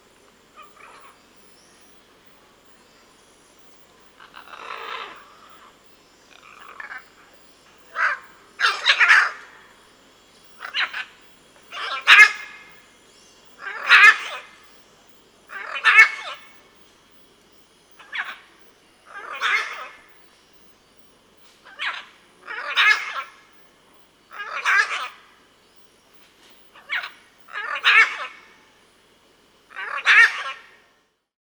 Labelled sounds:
Scarlet Macaw (Ara macao)
- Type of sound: call